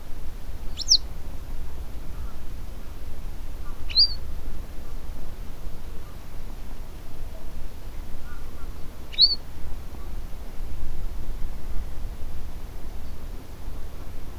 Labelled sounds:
Western Yellow Wagtail (Motacilla flava)
- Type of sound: song
- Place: Brandenburg (near Havelsee), Brandenburg, Germany
- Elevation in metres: 30
- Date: 2017-04-28 13:30